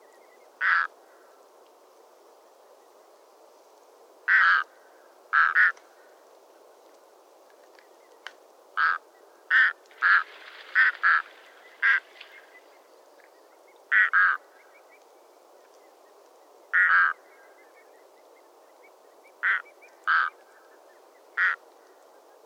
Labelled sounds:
Red-throated Loon (Gavia stellata)
- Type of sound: call
- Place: Balsnes, Tromsø, Troms, Norway
- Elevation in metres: 0
- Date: 2017-07-08 07:30
- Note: 2 birds displaying on sea, sometimes chasing and splashing water. Zoom H5 and Telinga Stereo in parabola